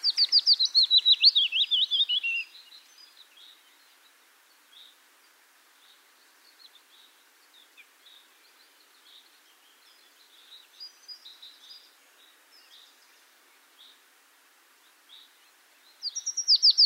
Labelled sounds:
Willow Warbler (Phylloscopus trochilus)
- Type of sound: song